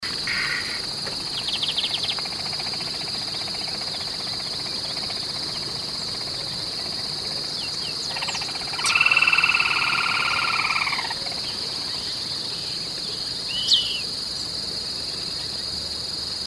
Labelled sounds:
Red-and-white Crake (Laterallus leucopyrrhus)
- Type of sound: song
- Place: Luminárias, Minas Gerais, Brazil
- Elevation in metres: 1000
- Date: 2013-02-12 07:30